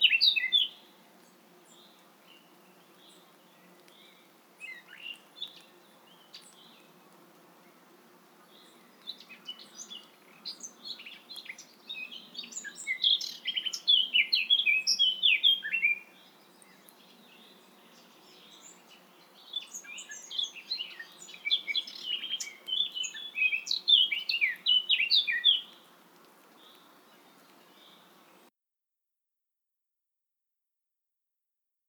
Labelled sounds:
Eurasian Blackcap (Sylvia atricapilla)
- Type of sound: song